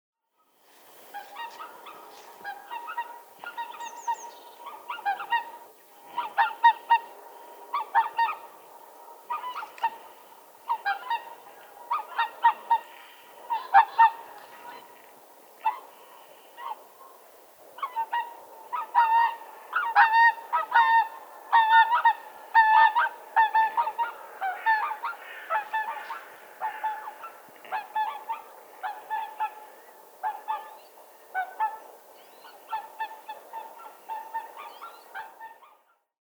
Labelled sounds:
Whooper Swan (Cygnus cygnus)
- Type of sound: flight call
- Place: Stange, Hedmark, Norway
- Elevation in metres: 150
- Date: 2017-04-14 12:30